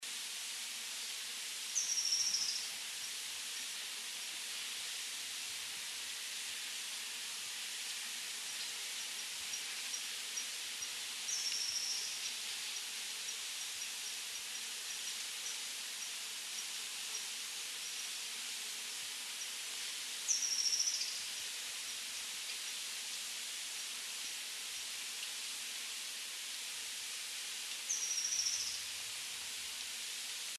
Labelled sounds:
Outcrop Sabrewing (Campylopterus calcirupicola)
- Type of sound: song
- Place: Rio Peruaçu, Parque Nacional Cavernas do Peruaçu, Januária, Minas Gerais, Brazil
- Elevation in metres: 590
- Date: 2003-08-07 14:50
- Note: DCB 454-9